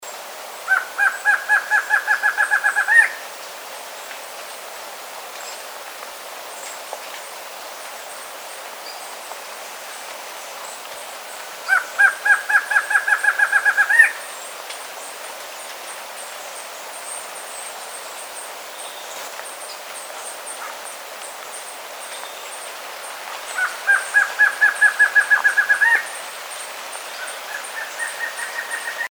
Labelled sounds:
Streak-backed Antshrike (Thamnophilus insignis)
- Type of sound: song
- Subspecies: insignis
- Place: La Escalera, Sierra de Lema, Bolívar, Venezuela
- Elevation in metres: 1330
- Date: 2002-05-12 12:00